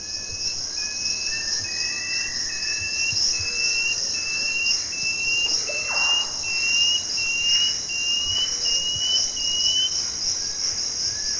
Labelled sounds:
Banded Antbird (Dichrozona cincta)
- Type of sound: song
- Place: Peru Cocha Cashu Biological Station, Manu National Park, Peru
- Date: 2001-09-30